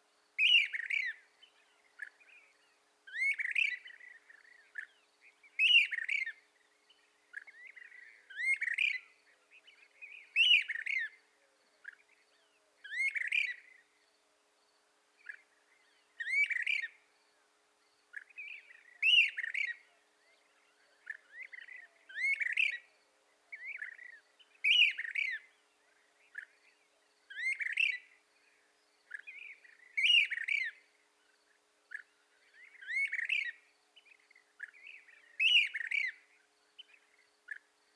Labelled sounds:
Brown-crested Flycatcher (Myiarchus tyrannulus)
- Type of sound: dawn song